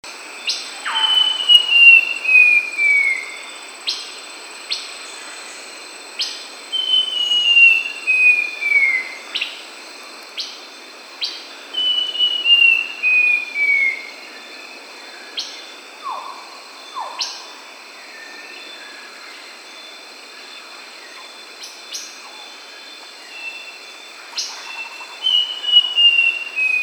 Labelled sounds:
Moustached Babbler (Malacopteron magnirostre)
- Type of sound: song
- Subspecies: magnirostre
- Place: Tioman, road to Juara, Malaysia
- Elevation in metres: 280
- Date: 2013-09-29 06:50